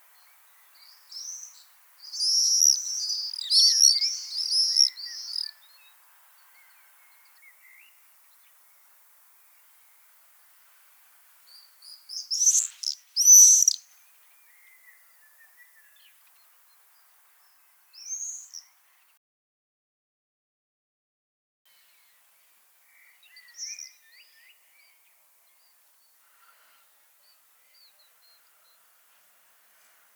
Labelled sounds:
Common Swift (Apus apus)
- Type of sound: flight call